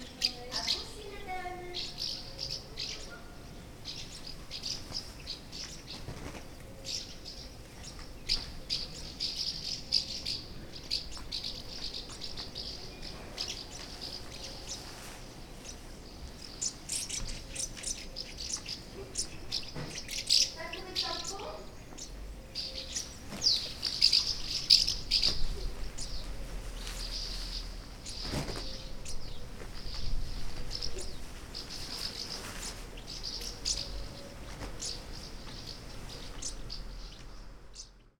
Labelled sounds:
Common House Martin (Delichon urbicum)